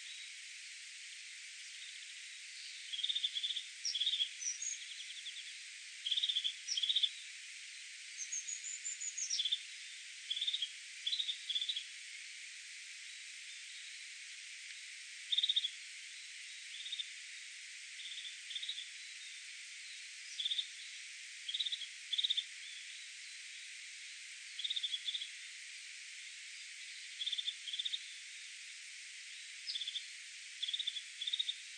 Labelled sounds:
European Crested Tit (Lophophanes cristatus)
- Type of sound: call